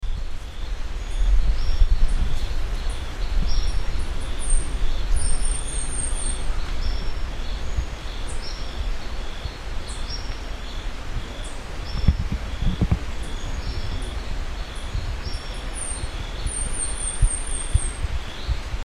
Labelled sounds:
Dotted Tanager (Ixothraupis varia)
- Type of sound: song
- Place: Tunnel near Tarapoto, San Martin, Peru
- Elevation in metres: 800
- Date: 2006-09-26 08:00
- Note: Id by Dan Lane, amazing and amazingly! Bird not seen. Wonderful rarity!